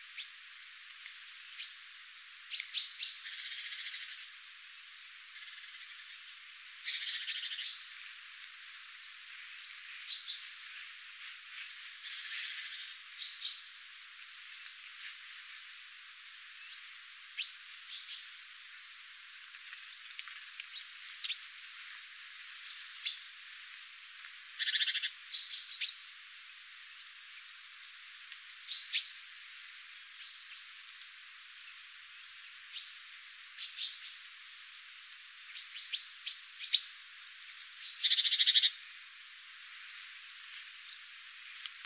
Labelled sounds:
Common Chaffinch (Fringilla coelebs)